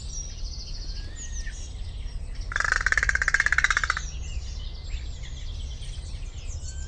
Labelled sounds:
Hooded Crow (Corvus cornix)
- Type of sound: alarm call
- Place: Ireland (near Buttevant), Cork, County Cork, Ireland
- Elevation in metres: 90
- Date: 2021-03-31 09:00
- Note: In response to a passing raptor